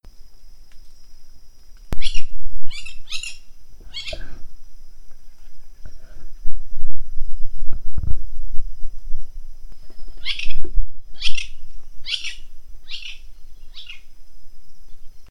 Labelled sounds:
Ochre-backed Woodpecker (Celeus ochraceus)
- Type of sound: call, song
- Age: adult
- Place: Santa Rita do Novo Destino, Goiás, Chácara Jayrson, Brazil
- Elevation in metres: 500
- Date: 2021-01-04 6:31